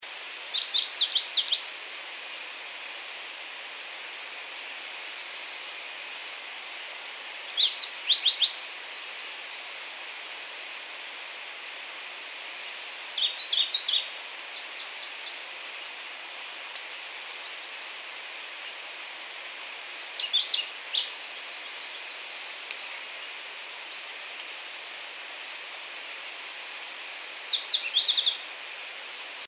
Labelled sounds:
White-spectacled Warbler (Phylloscopus intermedius)
- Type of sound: song
- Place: Wu Yi-Peng, Sichuan, China
- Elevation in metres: 2050
- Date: 2006-04-24 07:30